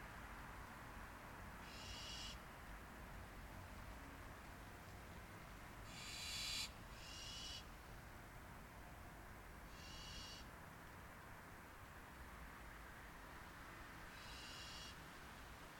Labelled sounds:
Western Barn Owl (Tyto alba)